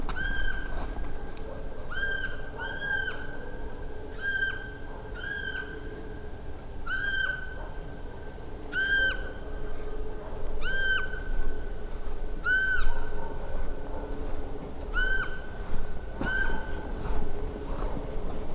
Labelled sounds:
Little Owl (Athene noctua)
- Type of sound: alarm call
- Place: Poland
- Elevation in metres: 53
- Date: 2013-07-11 22:00
- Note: Little Owl or Scops Owl?